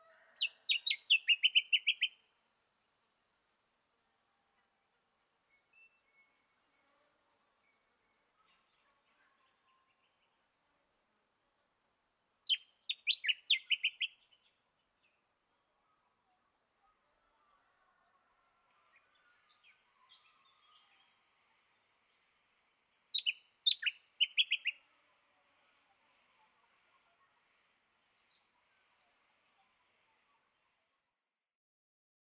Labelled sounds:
Yellow-faced Honeyeater (Caligavis chrysops)
- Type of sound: dawn song